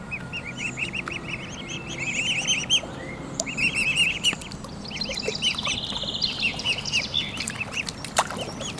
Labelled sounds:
Mute Swan (Cygnus olor)
- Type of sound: begging call
- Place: Barnim (near Berlin), Berlin, Germany
- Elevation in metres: 40
- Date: 2018-06-08 10:35